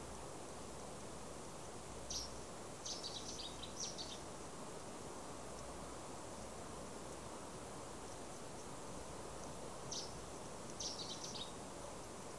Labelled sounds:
Cetti's Warbler (Cettia cetti)
- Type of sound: song